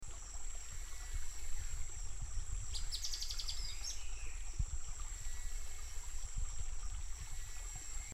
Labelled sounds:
Antioquia Bristle Tyrant (Pogonotriccus lanyoni)
- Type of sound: song
- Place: El canon del Rio Claro, Antioquia, Colombia
- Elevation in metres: 600
- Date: 2008-02-05 16:20
- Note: A song! Could obtain but one unfortunately